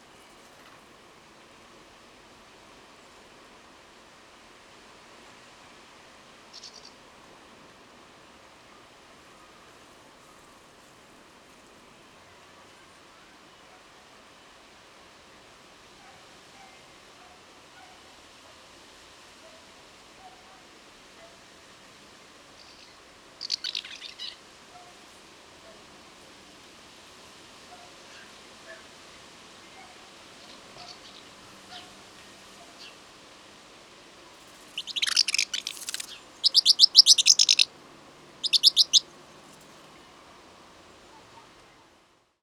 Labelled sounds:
Common House Martin (Delichon urbicum)